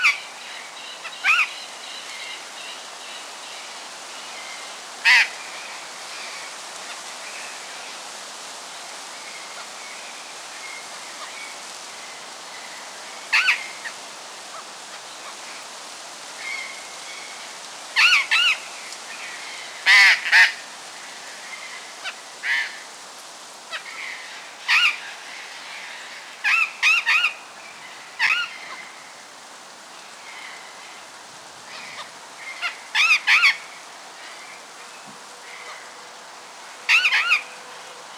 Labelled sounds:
Burrowing Parrot (Cyanoliseus patagonus)